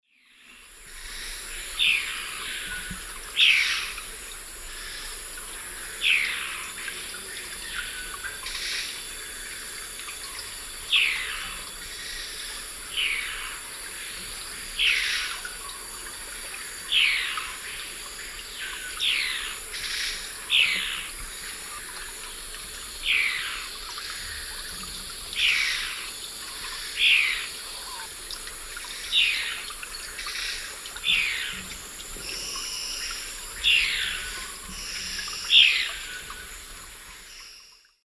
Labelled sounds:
Hairy-crested Antbird (Rhegmatorhina melanosticta)
- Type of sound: call
- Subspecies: melanosticta
- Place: Sucumbíos: 'Sacha Lodge', n bank Río Napo, Ecuador
- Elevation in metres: 220